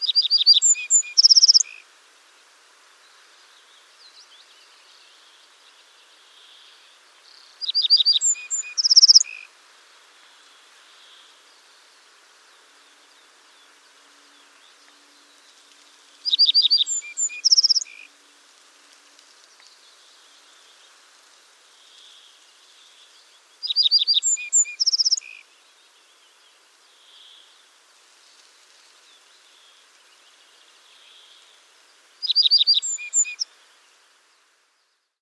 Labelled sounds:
Little Bunting (Emberiza pusilla)
- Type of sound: song